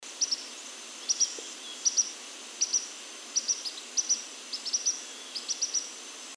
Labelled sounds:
Spotted Tody-Flycatcher (Todirostrum maculatum)
- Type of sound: song
- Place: Ilha de Sto Antoninho, rio Tocantins, Itupiranga, Pará, Brazil
- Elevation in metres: 90
- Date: 2014-08-21 18:00